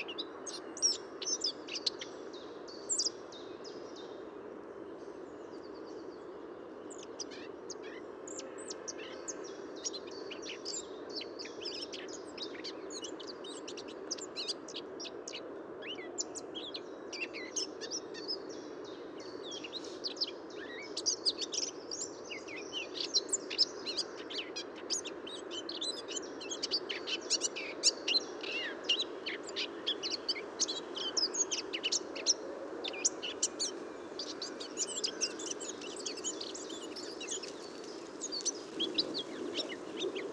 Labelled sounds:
Eurasian Blackcap (Sylvia atricapilla)
- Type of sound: song